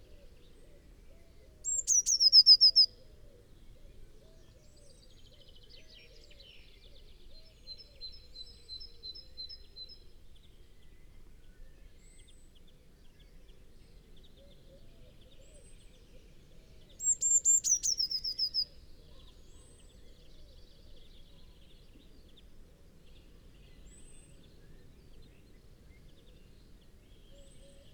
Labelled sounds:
Eurasian Blue Tit (Cyanistes caeruleus)
- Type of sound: song